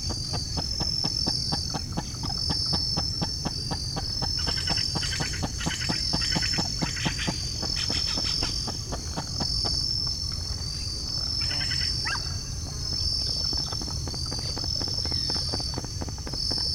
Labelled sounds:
Spotted Rail (Pardirallus maculatus)
- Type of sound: call